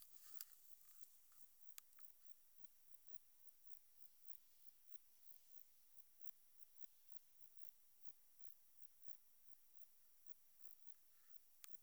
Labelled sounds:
Metrioptera saussuriana
- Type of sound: calling song
- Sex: male
- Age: adult
- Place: Fontaine de la Duchesse, Sentier des Névés, Metzeral, Colmar-Ribeauvillé, Haut-Rhin, Grand Est, France
- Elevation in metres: 1280
- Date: 2022-07-26